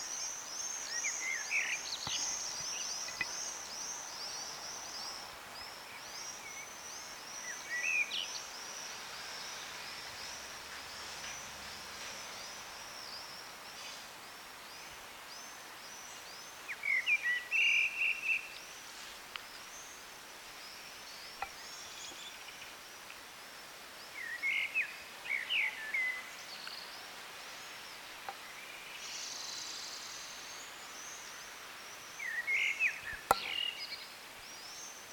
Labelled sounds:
Common Swift (Apus apus)